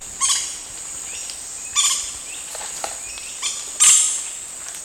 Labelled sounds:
Crimson-crested Woodpecker (Campephilus melanoleucos)
- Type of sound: call
- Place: Junglaven area, Amazonas, Venezuela
- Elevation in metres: 100
- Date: 1993-11-01
- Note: ID certainty 100%. (Archiv. tape 5 side B track 14 seq. A)